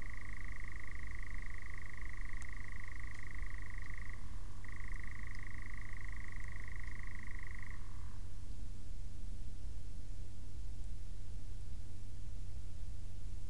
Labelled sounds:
European Nightjar (Caprimulgus europaeus)
- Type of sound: song